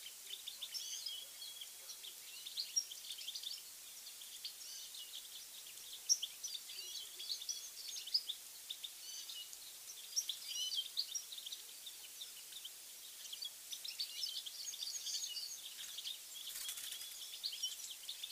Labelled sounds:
European Goldfinch (Carduelis carduelis)